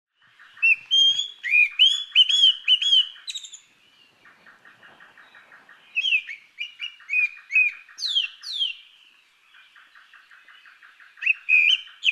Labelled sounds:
Grey-winged Blackbird (Turdus boulboul)
- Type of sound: song
- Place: Pangot, Uttarakhand, India
- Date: 2019-04-13 05:30